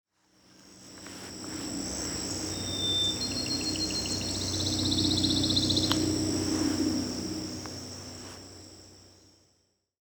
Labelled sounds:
Bachman's Sparrow (Peucaea aestivalis)
- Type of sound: song
- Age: adult
- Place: Beans, Jasper County, Texas, United States
- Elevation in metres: 70
- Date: 2023-05-06 08:41
- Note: Bachman's Sparrow song right into a Pine Warbler song